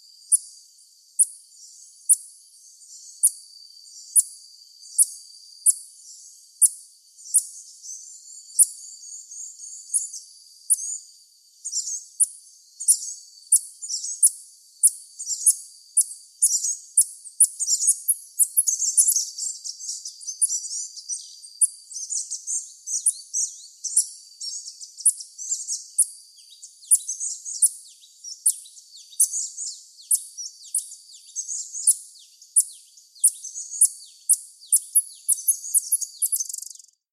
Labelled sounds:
Dusky Bush Tanager (Chlorospingus semifuscus)
- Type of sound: song